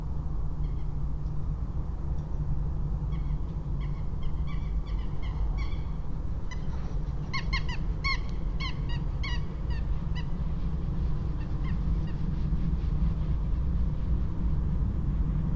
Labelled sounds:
Common Moorhen (Gallinula chloropus)
- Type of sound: nocturnal flight call
- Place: Rosslare Harbour, Wexford, County Wexford, Ireland
- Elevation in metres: 20
- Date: 2022-09-16 21:30
- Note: Nocmig recording and wingbeats at end